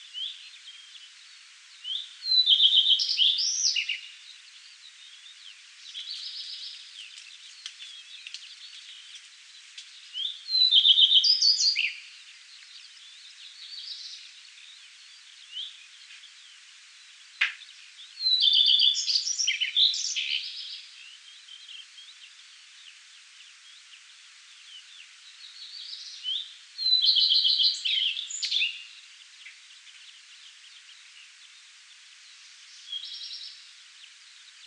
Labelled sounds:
Common Redstart (Phoenicurus phoenicurus)
- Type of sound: song
- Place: Gedser, Danmarksgade, Denmark
- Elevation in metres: 2
- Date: 2011-06-13 03:25